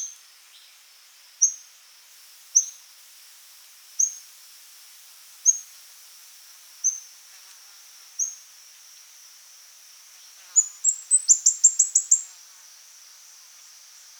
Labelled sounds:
Plain Flowerpecker (Dicaeum minullum)
- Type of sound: song